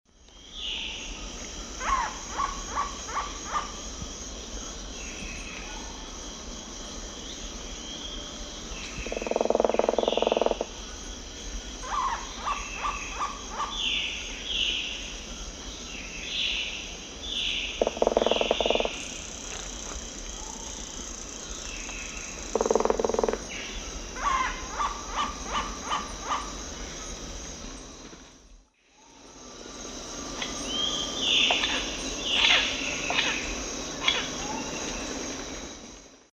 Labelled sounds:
Chestnut Woodpecker (Celeus elegans)
- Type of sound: call
- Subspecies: citreopygius
- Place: Orellana: 'Maxus' road km 37 (27 km SSE Pompeya), Ecuador
- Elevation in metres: 275